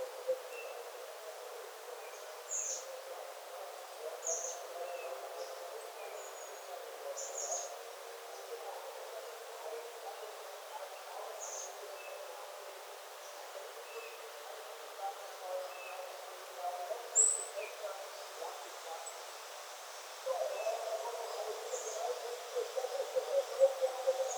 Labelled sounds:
Marsh Tit (Poecile palustris)
- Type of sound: call